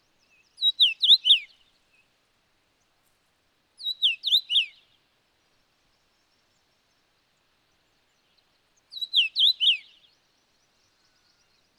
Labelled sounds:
Common Rosefinch (Carpodacus erythrinus)